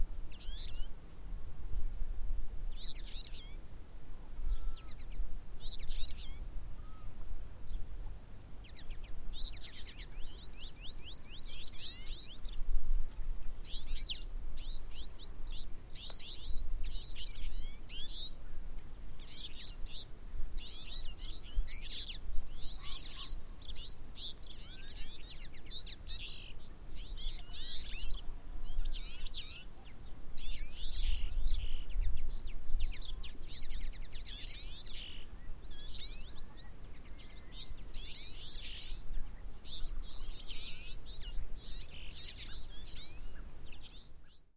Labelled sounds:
Twite (Linaria flavirostris)
- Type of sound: song
- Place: opp Garrygall Rd End, Na h-Eileanan an Iar, Scotland, United Kingdom
- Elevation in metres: 20
- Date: 2015-04-16 18:30